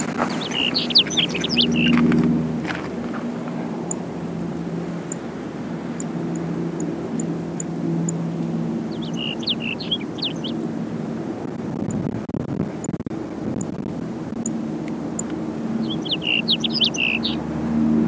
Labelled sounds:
Bell's Sparrow (Artemisiospiza belli)
- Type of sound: call, song
- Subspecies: canescens
- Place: Ave. V, Littlerock, Los Angeles County, California, United States
- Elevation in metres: 900
- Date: 2021-01-16 11:40
- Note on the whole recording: Recorded in windy conditions with background noise from aircraft. Uploaded primarily for documentation as we attempt define the variations in songs and calls by this species within the Antelope Valley. Habitat: Creosote bushes. Equipment: Sony PCM-M10 and a Sennheiser ME67. Edits: trimmed and normalized to -3 dB